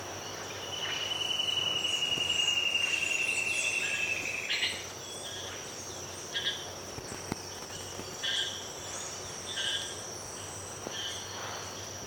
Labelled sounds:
White-browed Antbird (Myrmoborus leucophrys)
- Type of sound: song
- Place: Porto Velho, Rondônia, Brazil
- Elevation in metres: 60
- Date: 2022-04-01 17:16